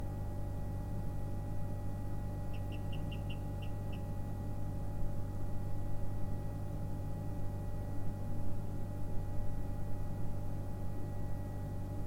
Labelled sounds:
Water Rail (Rallus aquaticus)
- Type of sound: nocturnal flight call
- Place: Kinnaird Castle, near Brechin, United Kingdom
- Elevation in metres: 20
- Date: 2020-04-02 11:30